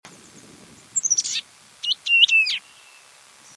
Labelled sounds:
Grey Tit (Melaniparus afer)
- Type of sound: call
- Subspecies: afer
- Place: Eierkop, South Africa
- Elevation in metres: 800
- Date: 2010-05-31 11:29